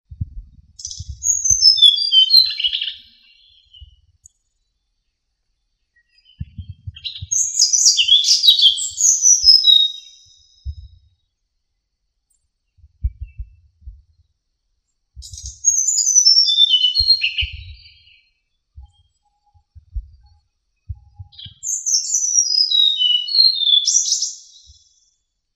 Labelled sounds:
Fulvous-chested Jungle Flycatcher (Cyornis olivaceus)
- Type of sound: song
- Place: Bukit Tapan, Sumatra, Indonesia
- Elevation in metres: 1100